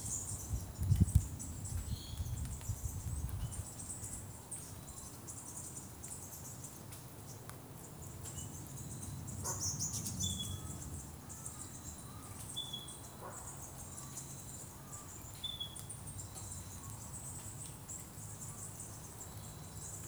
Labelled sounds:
Brown Thornbill (Acanthiza pusilla)